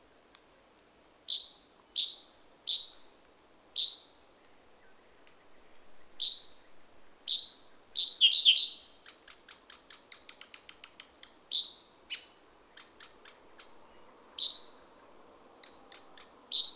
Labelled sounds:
Blyth's Reed Warbler (Acrocephalus dumetorum)